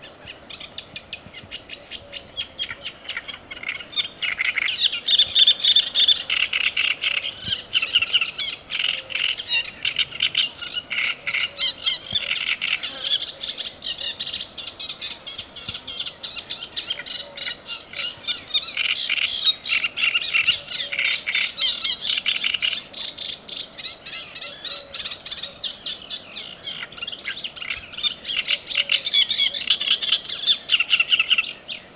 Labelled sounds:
Great Reed Warbler (Acrocephalus arundinaceus)
- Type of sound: song
- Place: Baix Ebre (near Deltebre), Tarragona, Catalonia, Spain
- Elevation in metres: 0
- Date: 2023-07-07 07:30